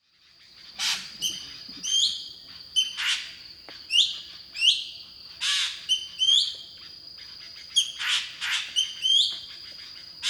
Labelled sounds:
Hair-crested Drongo (Dicrurus hottentottus)
- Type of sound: song
- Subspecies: hottentottus
- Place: Thikhong Substation, Thung Yai Naresuan Wildlife Sanctuary, Thailand
- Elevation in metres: 800
- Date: 2017-12-09 07:30